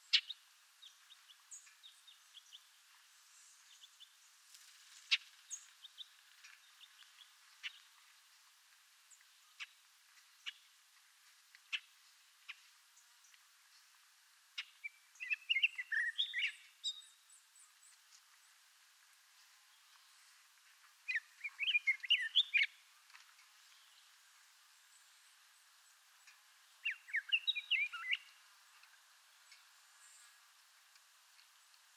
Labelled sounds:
Scott's Oriole (Icterus parisorum)